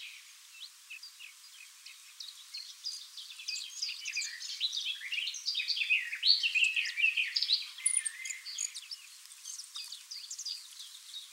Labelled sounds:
Garden Warbler (Sylvia borin)
- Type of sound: song